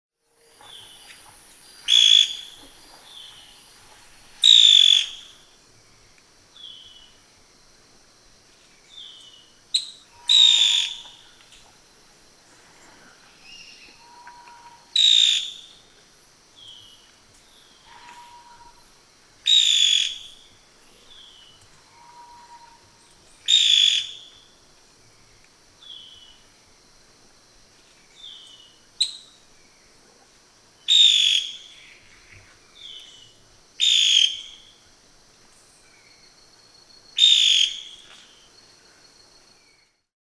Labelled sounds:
Scale-crested Pygmy Tyrant (Lophotriccus pileatus)
- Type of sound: song
- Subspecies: pileatus
- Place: Wildsumaco, 5km NW Guagua Sumaco, Napo, Ecuador
- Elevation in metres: 1450
- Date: 2011-02-10 9:50